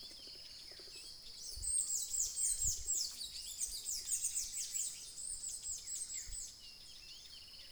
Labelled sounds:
Palm Tanager (Thraupis palmarum)
- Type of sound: song
- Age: adult
- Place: Camino de los Españoles, (near Curimagua), Petit, Falcón, Venezuela
- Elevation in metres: 950
- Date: 2023-03-05 07:30